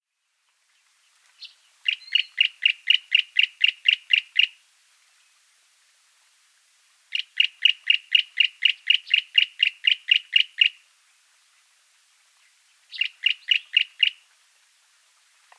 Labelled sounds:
Bar-throated Apalis (Apalis thoracica)
- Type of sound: song
- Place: Overberg DC, Overberg District Municipality, Western Cape, South Africa
- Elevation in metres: 20
- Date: 2015-10-31 17:30